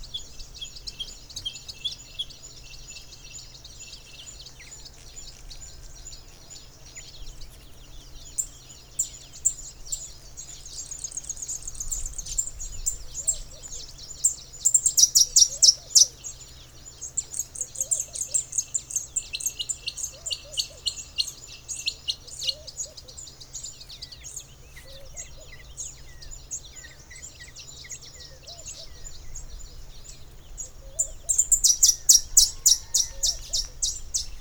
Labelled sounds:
Golden-backed Bishop (Euplectes aureus)
- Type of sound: song